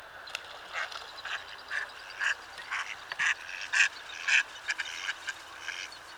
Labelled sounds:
Mexican Duck (Anas diazi)
- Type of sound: flight call
- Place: Toluca de Lerdo, Toluca, Estado de México, Mexico
- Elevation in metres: 2700
- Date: 2022-01-15 09:00